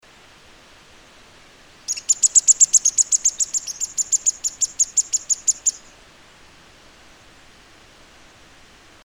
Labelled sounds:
Torrent Tyrannulet (Serpophaga cinerea)
- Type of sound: call
- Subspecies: cinerea
- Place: La Sofia road, Sucumbios, Ecuador
- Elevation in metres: 1900
- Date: 2011-09-02 10:00